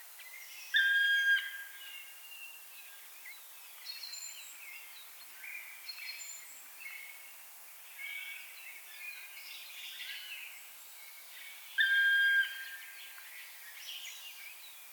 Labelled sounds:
Black Woodpecker (Dryocopus martius)